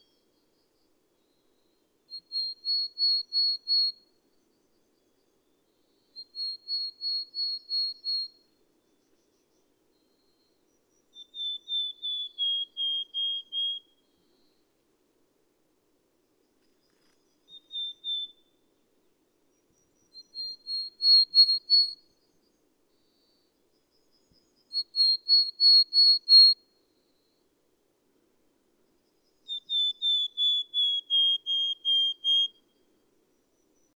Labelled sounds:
Willow Tit (Poecile montanus)
- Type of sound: song